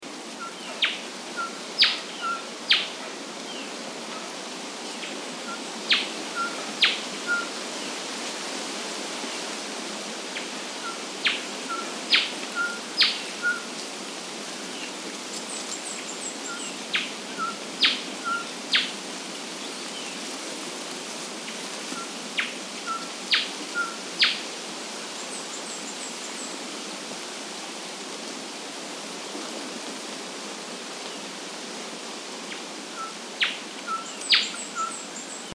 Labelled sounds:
Rusty-breasted Whistler (Pachycephala fulvotincta)
- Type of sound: song
- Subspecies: fulvotincta
- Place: Kisol, Flores, Indonesia
- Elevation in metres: 160
- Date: 2012-08-11 07:00
- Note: [This could be Wallacean Drongo imitating a whistler, but I don't think so]